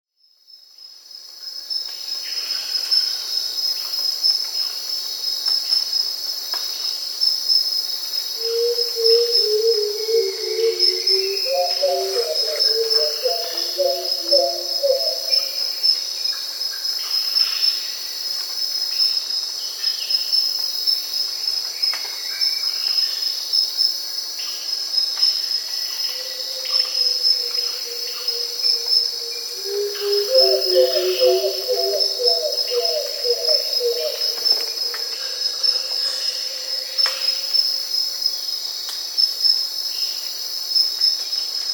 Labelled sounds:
Bay Coucal (Centropus celebensis)
- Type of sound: call
- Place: Kulisusu Utara, Kabupaten Buton Utara, Sulawesi Tenggara, Indonesia
- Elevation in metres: 420
- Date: 2016-07-07 07:00
- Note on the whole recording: Recorded by Timothy Birkle - Operation Wallacea 2016